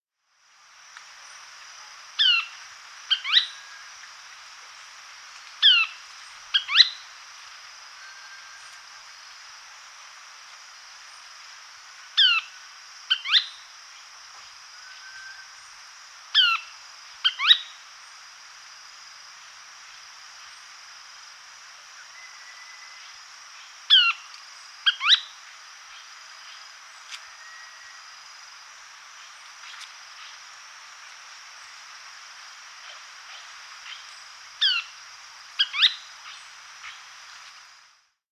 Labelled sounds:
Plain-crowned Spinetail (Synallaxis gujanensis)
- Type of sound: song
- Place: Villa Rica Coffee plantations, Pasco, Peru
- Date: 2008-08-02 17:00
- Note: ID certainty 100%. (Archiv. tape 536 side A track 50 seq. A)